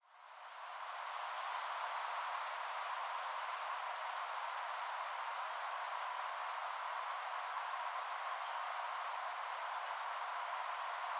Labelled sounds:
Tree Pipit (Anthus trivialis)
- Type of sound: nocturnal flight call
- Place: Stockholm, Stockholm Municipality, Stockholms län, Sweden
- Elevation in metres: 40
- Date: 2020-09-08 01:00
- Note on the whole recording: NocMig recording of flock overhead